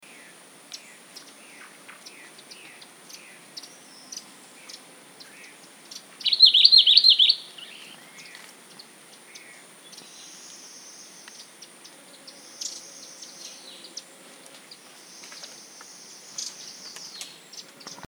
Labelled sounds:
Rufous-throated Wren-Babbler (Spelaeornis caudatus)
- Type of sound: song
- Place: Eaglenest Wildlife Sanctuary, Arunachal Pradesh, India
- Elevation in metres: 1800
- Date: 2013-04-26 11:13